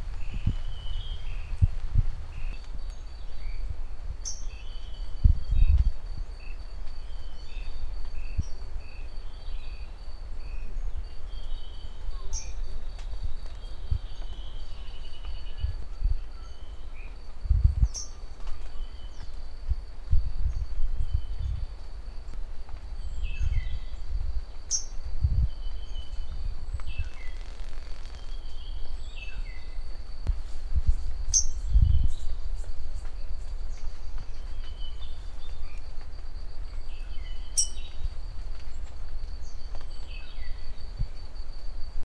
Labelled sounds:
Black Solitaire (Entomodestes coracinus)
- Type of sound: call?